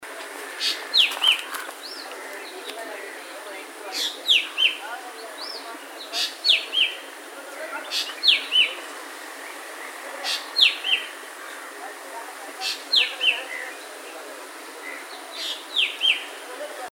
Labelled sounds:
Black Drongo (Dicrurus macrocercus)
- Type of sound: call
- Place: Calangute beach, North Goa, Goa, India
- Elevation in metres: 10
- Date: 2017-12-15 15:30